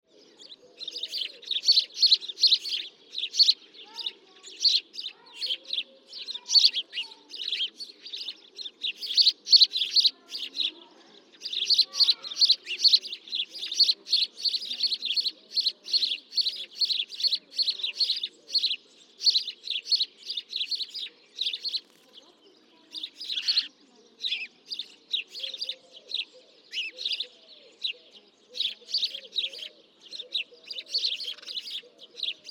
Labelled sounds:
House Sparrow (Passer domesticus)
- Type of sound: call, song
- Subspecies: domesticus
- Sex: female, male
- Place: Biebrza and Narew Valley, Poland
- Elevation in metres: 110
- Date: 2020-05-10 12:00
- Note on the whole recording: Sparrows colony in the nest of White Stork inside the village. About 10-12 pairs of Sparrows, one pair of Tree Sparrow and one pair of Starlings. And silent White Stork incubating eggs on the nest